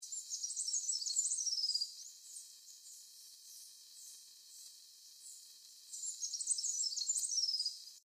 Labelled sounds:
Ochraceous Wren (Troglodytes ochraceus)
- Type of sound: song
- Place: Cuchilla del Lago, cuenca río Bonito, Corregimiento de Balboa, Unguía, Chocó, Colombia
- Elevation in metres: 1150
- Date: 2010-08-06 07:00
- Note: Bird being part of a mixed-species flock at canopy